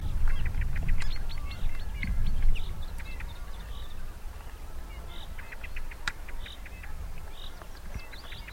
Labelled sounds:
Eurasian Bullfinch (Pyrrhula pyrrhula)
- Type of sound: call
- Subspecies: pyrrhula
- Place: Noarootsi Parish, Lääne maakond, Estonia
- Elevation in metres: 0
- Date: 2016-05-03 08:00